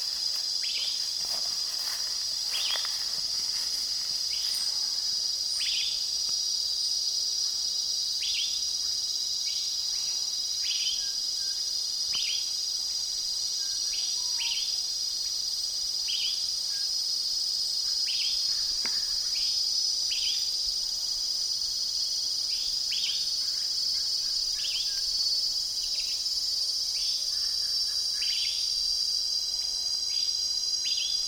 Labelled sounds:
Sombre Greenbul (Andropadus importunus)
- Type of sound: call